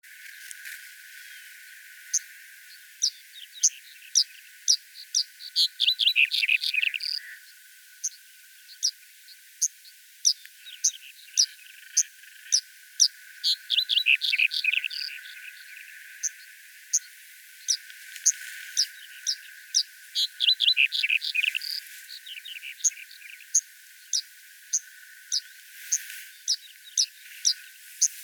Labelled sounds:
Red-headed Bunting (Emberiza bruniceps)
- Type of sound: song
- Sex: male
- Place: Kazminwody, Saryagash District, South Kazakhstan, Kazakhstan
- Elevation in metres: 360
- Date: 2014-05-13 04:00